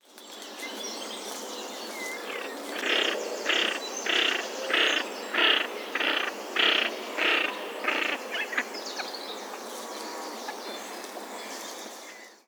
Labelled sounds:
Common Pochard (Aythya ferina)
- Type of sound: call
- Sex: female
- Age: adult
- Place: King's Lynn and West Norfolk District (near Bawsey), Norfolk, England, United Kingdom
- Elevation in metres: 10
- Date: 2024-04-13 07:00